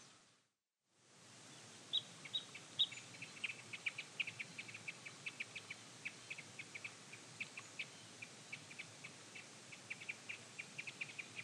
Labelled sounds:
Parrot Crossbill (Loxia pytyopsittacus)